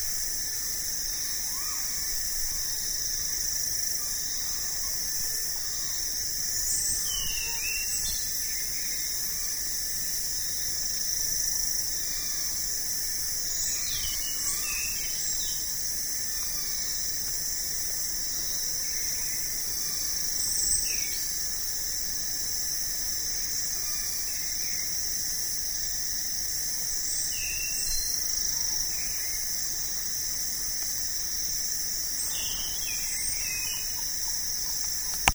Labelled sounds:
Red-and-black Thrush (Geokichla mendeni)
- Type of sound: song